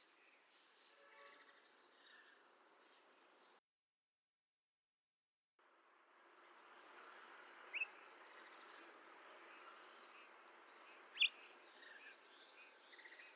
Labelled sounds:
Red-billed Starling (Spodiopsar sericeus)
- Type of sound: call